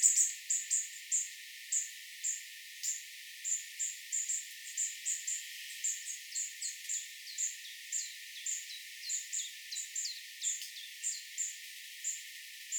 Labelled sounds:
Hawfinch (Coccothraustes coccothraustes)
- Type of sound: call